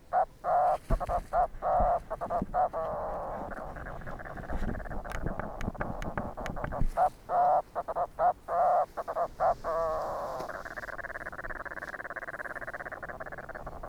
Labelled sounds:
Slender-billed Prion (Pachyptila belcheri)
- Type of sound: song